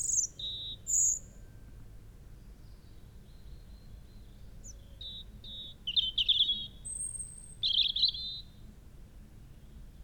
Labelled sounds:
European Robin (Erithacus rubecula)
- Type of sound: song